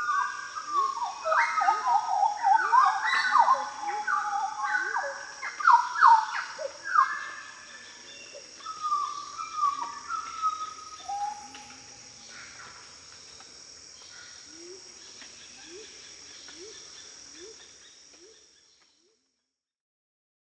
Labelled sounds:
Hooded Butcherbird (Cracticus cassicus)
- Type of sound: song